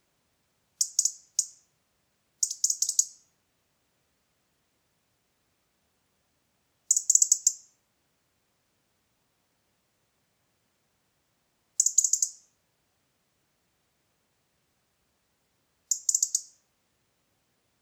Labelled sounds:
European Robin (Erithacus rubecula)
- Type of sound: call